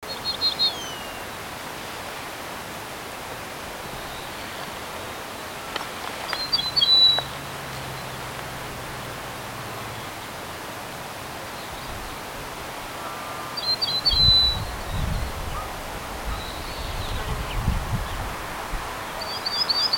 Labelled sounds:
Cretzschmar's Bunting (Emberiza caesia)
- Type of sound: call, song
- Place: Ayvalık, Turkey
- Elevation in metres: 80
- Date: 2007-05-03 08:30